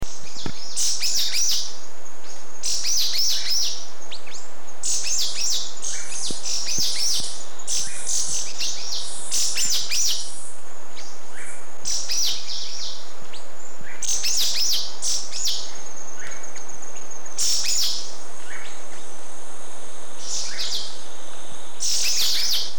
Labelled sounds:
Yellow-green Grosbeak (Caryothraustes canadensis)
- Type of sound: call, song
- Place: Reserva Ecológica de Guapiaçu, RJ, Brazil
- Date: 2007-03-27 14:30